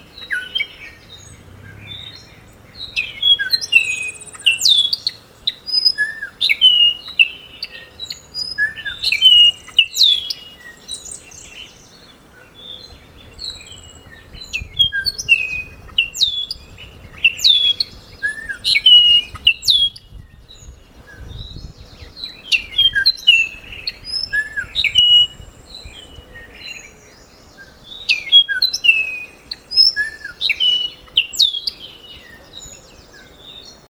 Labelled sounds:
Black Catbird (Melanoptila glabrirostris)
- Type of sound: song